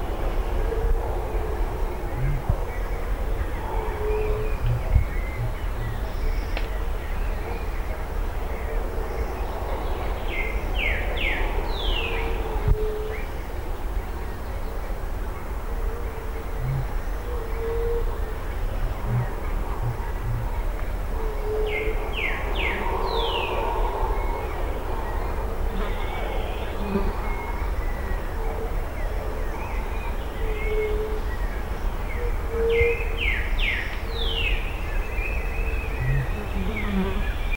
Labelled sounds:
Streaked Saltator (Saltator striatipectus)
- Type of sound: song